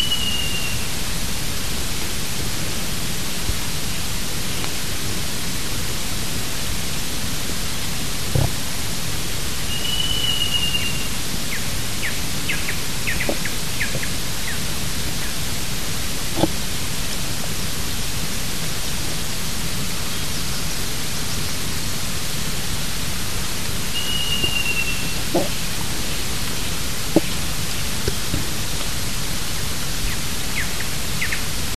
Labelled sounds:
Slaty-crowned Antpitta (Grallaricula nana)
- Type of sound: Song